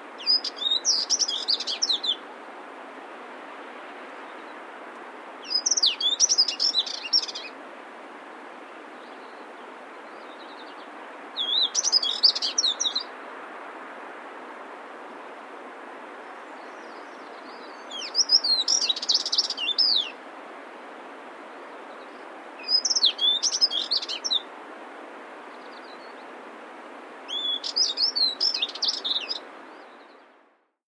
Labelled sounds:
Spectacled Warbler (Curruca conspicillata)
- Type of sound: song